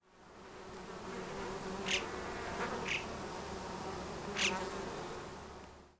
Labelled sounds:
Alpine Chough (Pyrrhocorax graculus)
- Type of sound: flight call
- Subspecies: graculus
- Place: Saint-Julien-en-Beauchêne, Hautes-Alpes, Provence-Alpes-Côte d'Azur, France
- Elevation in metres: 2086
- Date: 2015-07-18 16:00